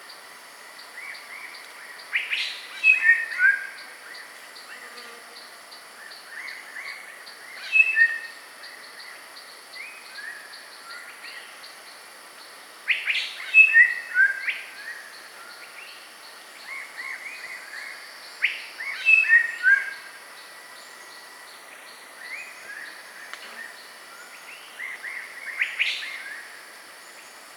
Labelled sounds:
Philippine Fairy-bluebird (Irena cyanogastra)